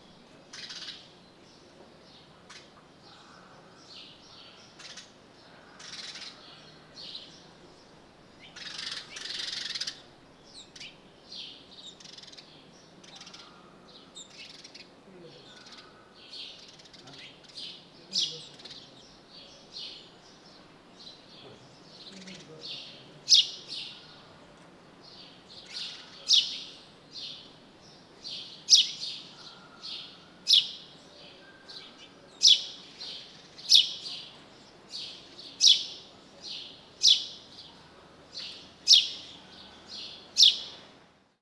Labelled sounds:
House Sparrow (Passer domesticus)